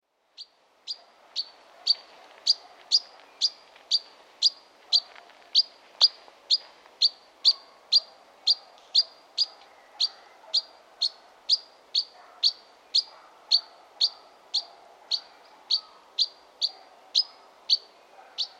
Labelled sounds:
European Pied Flycatcher (Ficedula hypoleuca)
- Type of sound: call
- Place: Beira do Umia, Pontearnelas, Galicia, Spain
- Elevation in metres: 10
- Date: 2022-09-02 20:00
- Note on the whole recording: Passage migrant